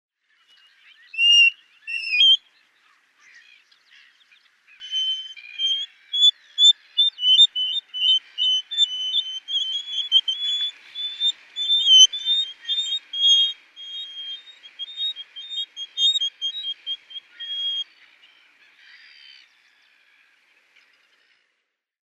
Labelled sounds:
Magellanic Oystercatcher (Haematopus leucopodus)
- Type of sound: call
- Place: San Gregorio region, XII Región, Chile
- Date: 2018-12-12 10:00